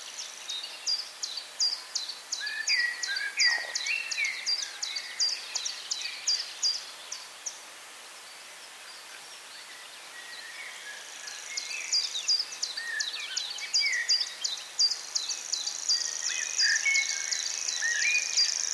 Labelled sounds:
Common Blackbird (Turdus merula)
- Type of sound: song